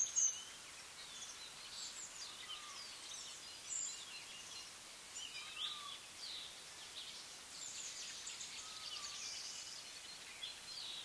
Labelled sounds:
Short-toed Treecreeper (Certhia brachydactyla)